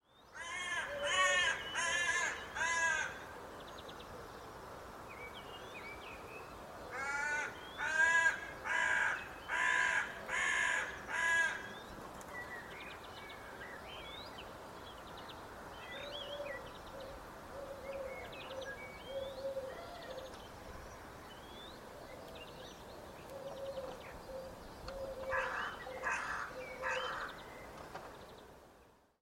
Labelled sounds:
Rook (Corvus frugilegus)
- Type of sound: call
- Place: Brederolaan, Eindhoven, Noord-Brabant, Netherlands
- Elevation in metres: 20
- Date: 0223-02-11 08:25